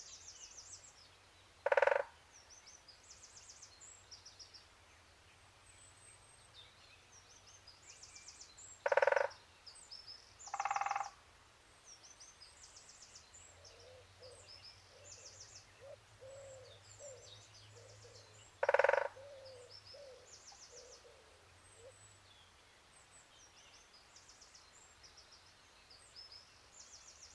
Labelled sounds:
Great Spotted Woodpecker (Dendrocopos major)
- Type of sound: drumming